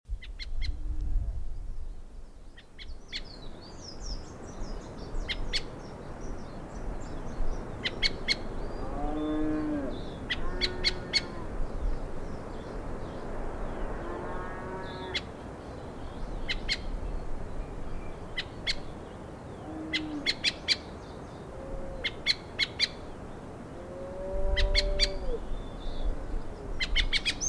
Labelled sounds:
Great Thrush (Turdus fuscater)